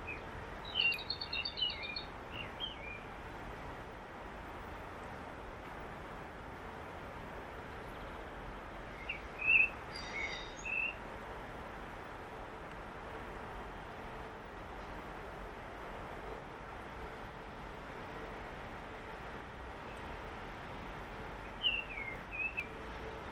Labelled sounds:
Lesser Whitethroat (Curruca curruca)
- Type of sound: song